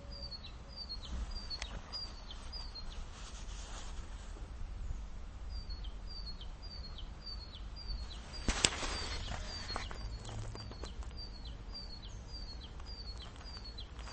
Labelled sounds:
Great Tit (Parus major)
- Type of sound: song